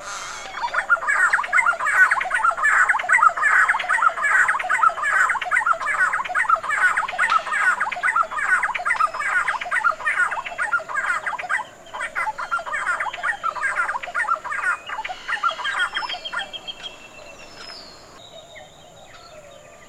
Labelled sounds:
Giant Wren (Campylorhynchus chiapensis)
- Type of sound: song